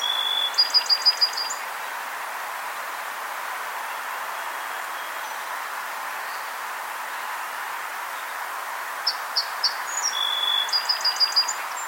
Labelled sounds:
Song Sparrow (Melospiza melodia)
- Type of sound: song